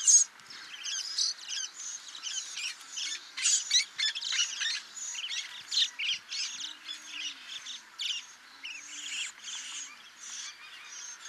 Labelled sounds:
Grey-capped Social Weaver (Pseudonigrita arnaudi)
- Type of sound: call